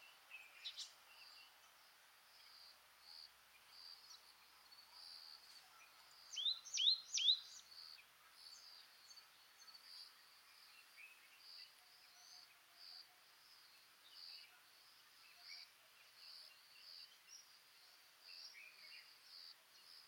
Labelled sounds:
Golden-breasted Bunting (Emberiza flaviventris)
- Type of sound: song